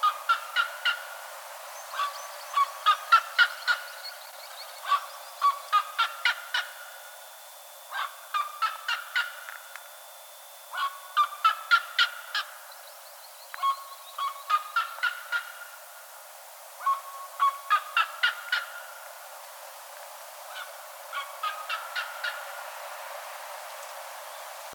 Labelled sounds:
Black-legged Seriema (Chunga burmeisteri)
- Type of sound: song